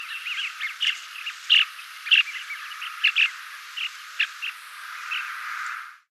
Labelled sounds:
Pectoral Sandpiper (Calidris melanotos)